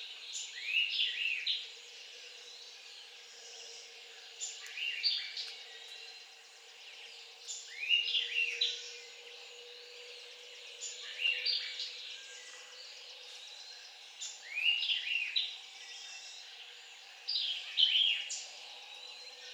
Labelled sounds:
White-eyed Vireo (Vireo griseus)
- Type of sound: dawn song